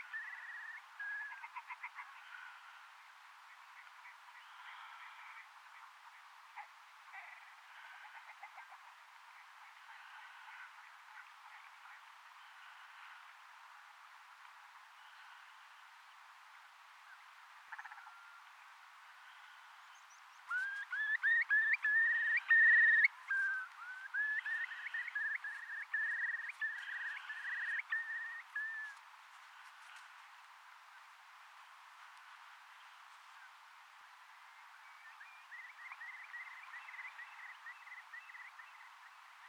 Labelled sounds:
Eurasian Curlew (Numenius arquata)